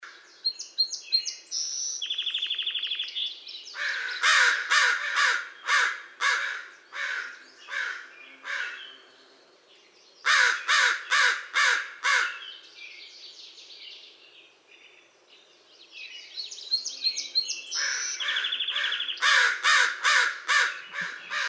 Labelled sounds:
Song Sparrow (Melospiza melodia)
- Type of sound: song
- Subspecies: inexspectata
- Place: Tyhee Lake Provincial Park, near Telkwa, British Columbia, Canada
- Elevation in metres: 500
- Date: 2014-06-22 04:52
- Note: subspecies AOU '57 as used by Campbell et al. (Birds of B.C.); included by some in merrilli